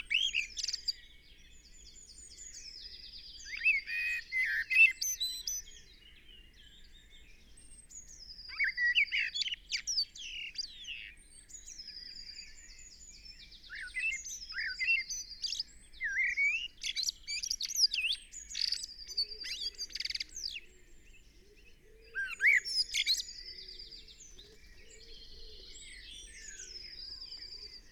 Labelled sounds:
Common Blackbird (Turdus merula)
- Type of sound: song